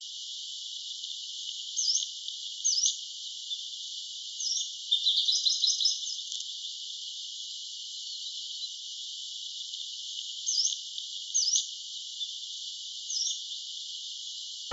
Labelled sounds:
Yellow-browed Warbler (Phylloscopus inornatus)
- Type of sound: call
- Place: Sapa, Vietnam
- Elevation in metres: 1600
- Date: 2009-04-06 14:00